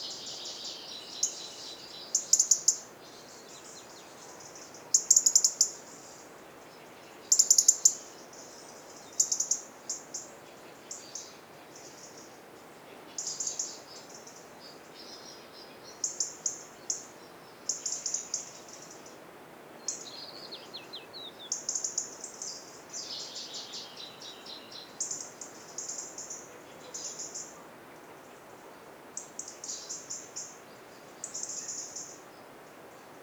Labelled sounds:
European Robin (Erithacus rubecula)
- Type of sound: song